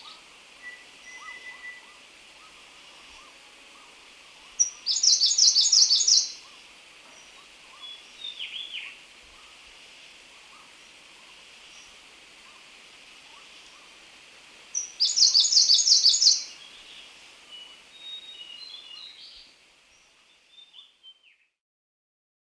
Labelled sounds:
Blyth's Leaf Warbler (Phylloscopus reguloides)
- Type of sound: song